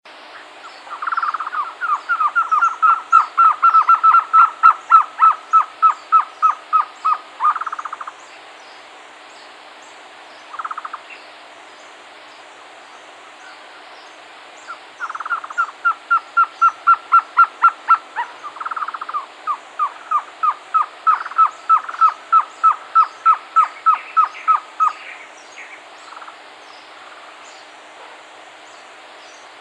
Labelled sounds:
Surucua Trogon (Trogon surrucura)
- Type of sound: call, song
- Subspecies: aurantius
- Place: Parque Nacional de Itatiaia, Itatiaia, Rio de Janeiro, Brazil
- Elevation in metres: 1000
- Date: 1995-07-16 10:00
- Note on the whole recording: DCB 086-7, two adult males and a third individual with female plumage, during an agonistic encounter; all with orange belly